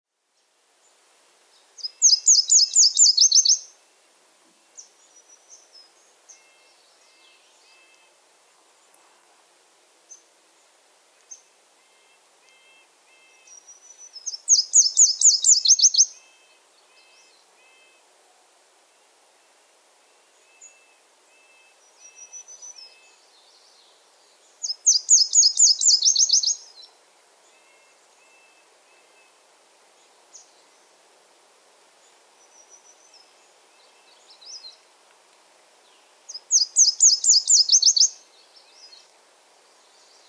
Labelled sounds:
Nashville Warbler (Leiothlypis ruficapilla)
- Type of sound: song
- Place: Tourbières de Saint-Just-de-Bretenières, Montmagny, Québec, Canada
- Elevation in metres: 360
- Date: 2017-05-21 08:42
- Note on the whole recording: Habitat: mature coniferous forest